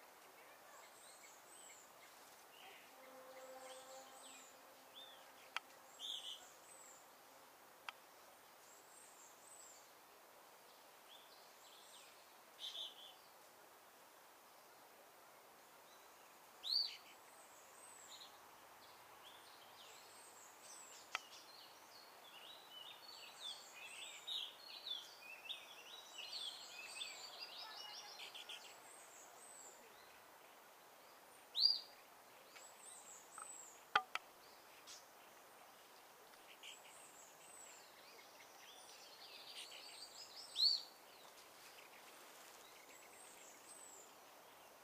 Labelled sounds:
Sierran Elaenia (Elaenia pallatangae)
- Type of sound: song